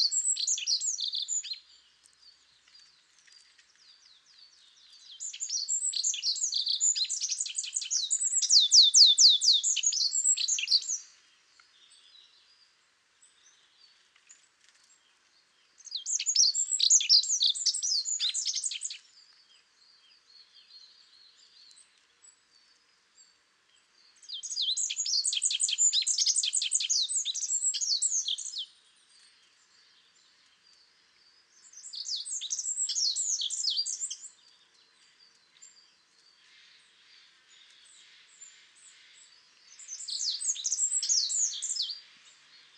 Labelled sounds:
Olive-backed Pipit (Anthus hodgsoni)